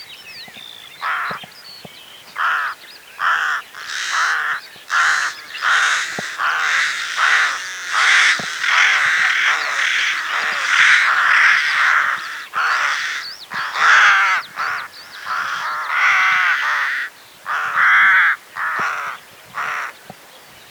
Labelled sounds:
Rook (Corvus frugilegus)
- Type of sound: flight call, interaction calls
- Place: Zommange, Moselle, Grand Est, France
- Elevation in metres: 220
- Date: 2017-06-04 18:00
- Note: Chasing a Black kite